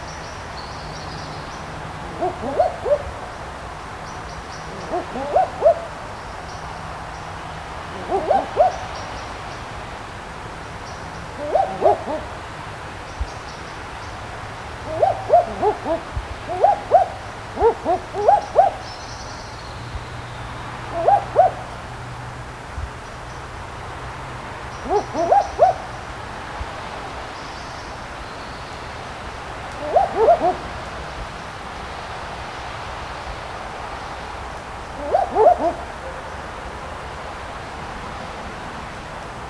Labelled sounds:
Barking Owl (Ninox connivens)